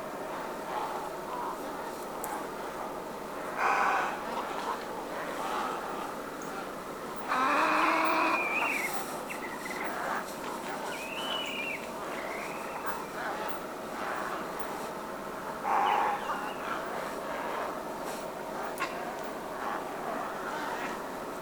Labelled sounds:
Little Egret (Egretta garzetta)